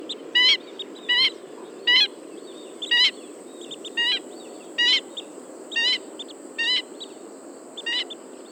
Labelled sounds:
Black-winged Stilt (Himantopus himantopus)
- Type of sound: call, flight call
- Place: Long Valley, China
- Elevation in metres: 0
- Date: 2020-11-24 08:00